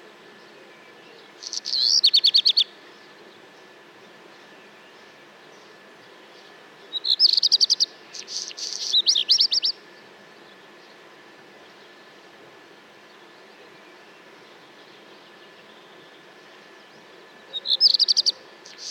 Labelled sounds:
Common Redstart (Phoenicurus phoenicurus)
- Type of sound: song